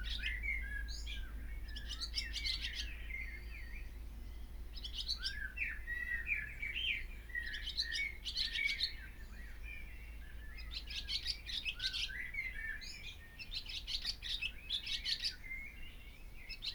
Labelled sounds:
Barn Swallow (Hirundo rustica)
- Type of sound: song